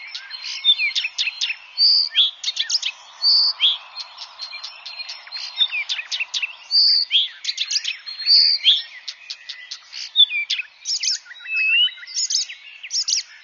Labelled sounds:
Blyth's Reed Warbler (Acrocephalus dumetorum)